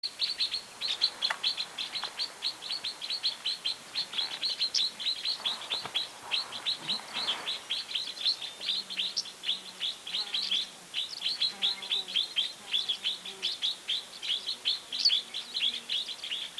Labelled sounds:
Eastern Rock Nuthatch (Sitta tephronota)
- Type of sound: alarm call
- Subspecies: tephronota
- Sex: female, male
- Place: Zhanakorgan District, Kyzylorda Province, Kazakhstan
- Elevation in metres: 360
- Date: 2014-05-03 06:30